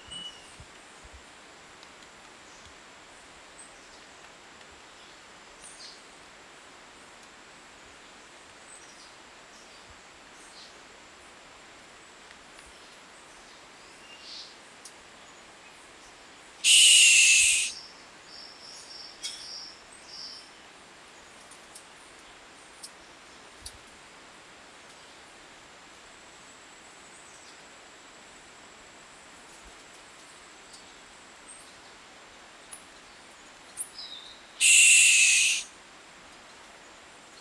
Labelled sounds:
Lita Woodpecker (Piculus litae)
- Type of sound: call